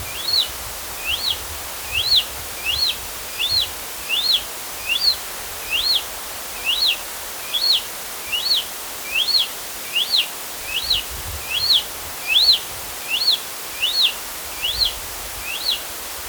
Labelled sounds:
Cassin's Finch (Haemorhous cassinii)
- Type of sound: call
- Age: adult
- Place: Mineret Vista, Madera County, California, United States
- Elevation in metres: 2800
- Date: 2021-06-16 09:30